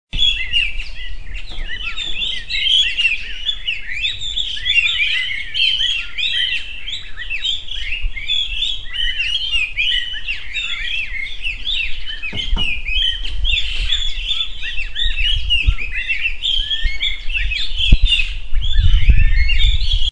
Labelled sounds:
Rufous-necked Laughingthrush (Pterorhinus ruficollis)
- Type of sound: song
- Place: Manas National Park, Assam, India
- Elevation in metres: 60
- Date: 2017-03-13 11:06